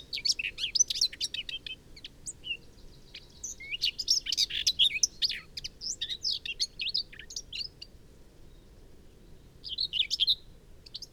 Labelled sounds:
Common Whitethroat (Curruca communis)
- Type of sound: song